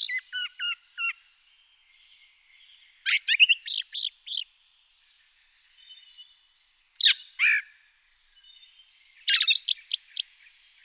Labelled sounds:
Ring Ouzel (Turdus torquatus)
- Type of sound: song